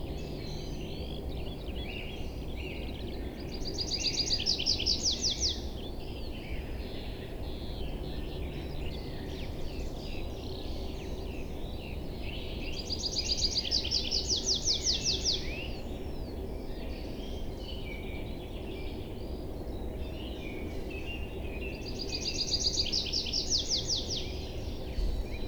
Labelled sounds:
Tree Pipit (Anthus trivialis)
- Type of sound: song